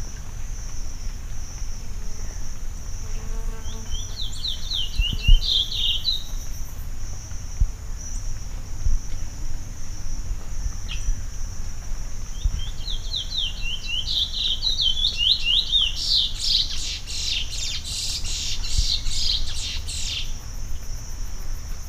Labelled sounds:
Chestnut-bellied Seed Finch (Sporophila angolensis)